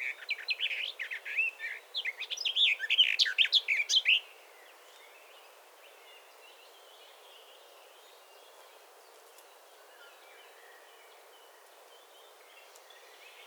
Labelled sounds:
Garden Warbler (Sylvia borin)
- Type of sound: song